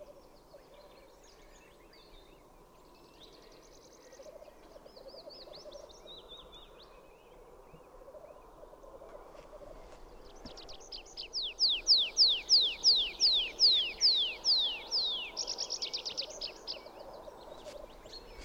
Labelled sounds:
Tree Pipit (Anthus trivialis)
- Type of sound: song